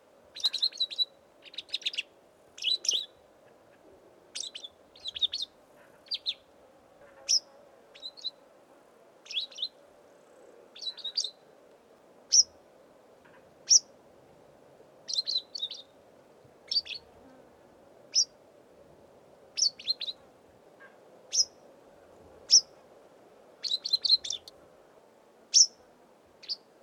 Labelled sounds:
Cape Wagtail (Motacilla capensis)
- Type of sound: song